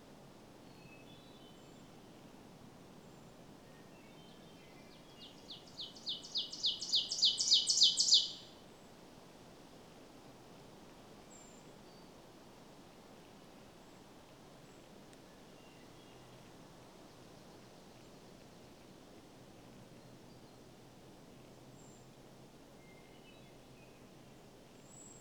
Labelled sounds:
Ovenbird (Seiurus aurocapilla)
- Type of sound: song